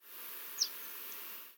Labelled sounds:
Tawny Pipit (Anthus campestris)
- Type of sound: nocturnal flight call
- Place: Bardanac (near Pessac), Gironde, Nouvelle-Aquitaine, France
- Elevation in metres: 30
- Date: 2021-08-24 04:36